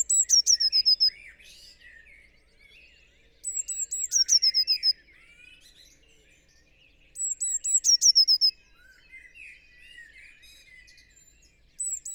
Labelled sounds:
Eurasian Blue Tit (Cyanistes caeruleus)